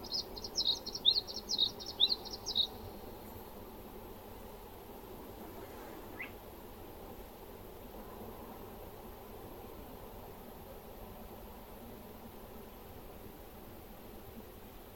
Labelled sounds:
Bluethroat (Luscinia svecica)
- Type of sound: song